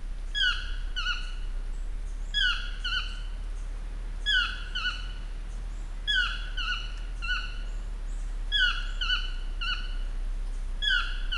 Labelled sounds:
Yellow-throated Toucan (Ramphastos ambiguus)
- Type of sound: song